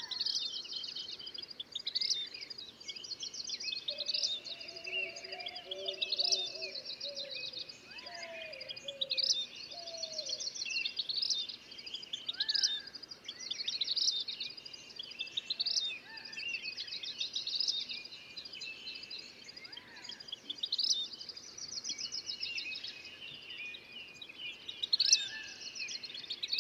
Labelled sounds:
Vermilion Flycatcher (Pyrocephalus obscurus)
- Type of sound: dawn song